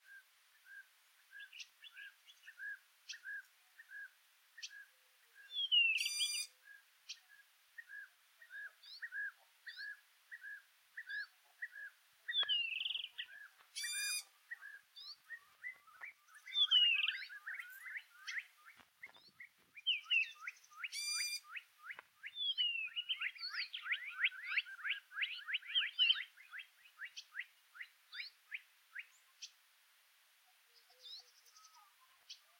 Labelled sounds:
Stone Partridge (Ptilopachus petrosus)
- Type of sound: song
- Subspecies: petrosus
- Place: Toubab Dialaw, Thiès, Senegal
- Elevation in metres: 10
- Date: 2016-03-26 18:30
- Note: One or two birds calling at dusk